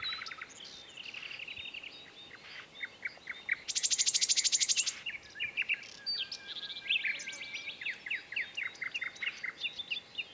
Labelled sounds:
Common Nightingale (Luscinia megarhynchos)
- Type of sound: song